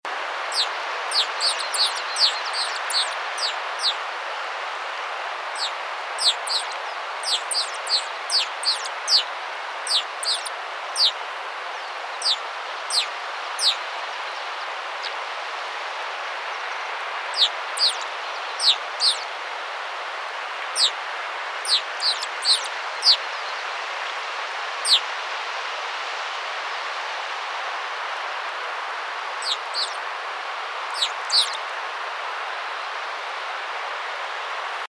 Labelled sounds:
Brandt's Mountain Finch (Leucosticte brandti)
- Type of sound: call
- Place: Balang Shan Pass, Sichuan, China
- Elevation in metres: 4350
- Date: 2013-05-29 09:15